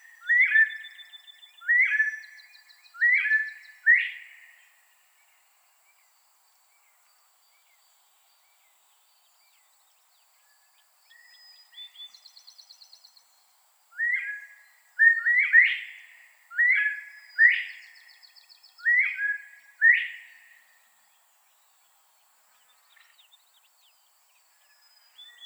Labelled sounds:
Northern Bobwhite (Colinus virginianus)